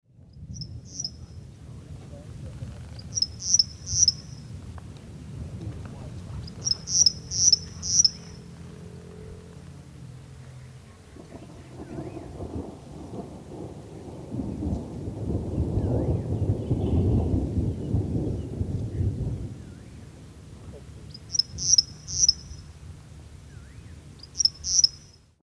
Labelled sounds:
Russet Bush Warbler (Locustella mandelli)
- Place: Doi Ang Khang, Thailand
- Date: 1999-02-28
- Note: The taxon in this recording is often called B. mandelli